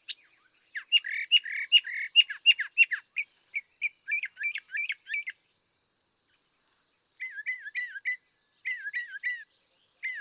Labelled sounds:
Northern Mockingbird (Mimus polyglottos)